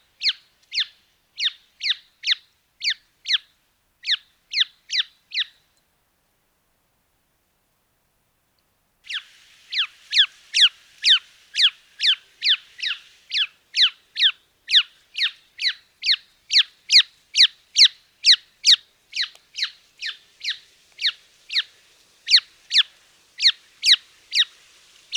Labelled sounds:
Yellow-plumed Honeyeater (Ptilotula ornata)
- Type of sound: call